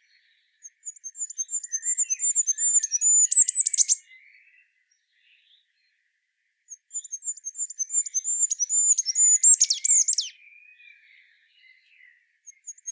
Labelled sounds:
Goldcrest (Regulus regulus)
- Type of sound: song